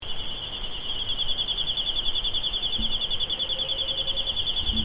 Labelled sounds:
Scaled Antpitta (Grallaria guatimalensis)
- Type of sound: song
- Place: Heliconia, Antioquia, Colombia
- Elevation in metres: 1900
- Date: 2017-06-28 09:30